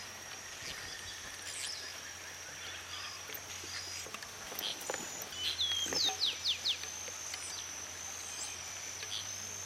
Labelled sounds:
Masked Tityra (Tityra semifasciata)
- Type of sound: call, song
- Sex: male
- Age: adult
- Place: Sítio Araras, Cláudia, Mato Grosso, Brazil
- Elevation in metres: 340
- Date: 2023-02-20 10:27
- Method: in the hand